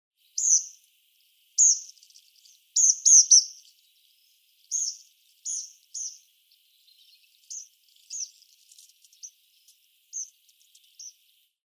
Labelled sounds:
Tree Pipit (Anthus trivialis)
- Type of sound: flight call
- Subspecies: trivialis
- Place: Powiat bełchatowski, województwo łódzkie, Poland
- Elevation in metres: 200
- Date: 2020-08-21 06:00